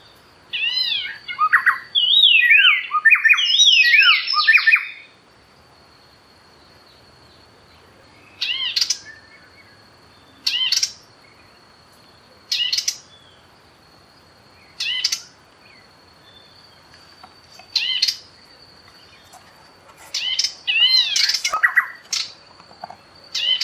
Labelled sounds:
Moustached Wren (Pheugopedius genibarbis)
- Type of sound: alarm call, call, song
- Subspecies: intercedens
- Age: adult
- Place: Setor Samambaia, mata seca, perto da UFG-Agronomia, Goiânia-Goiás, Brazil
- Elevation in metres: 750
- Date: 2020-05-06 8:35